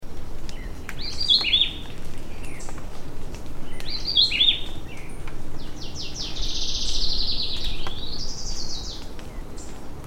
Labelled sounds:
Puerto Rican Vireo (Vireo latimeri)
- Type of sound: song
- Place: Cambalache State Forest, Puerto Rico
- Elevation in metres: 30
- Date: 2014-03-03 08:27
- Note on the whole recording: Signal amplified several dB. Habitat is tropical moist forest